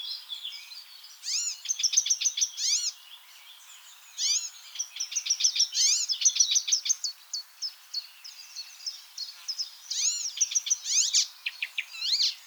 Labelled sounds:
Icterine Warbler (Hippolais icterina)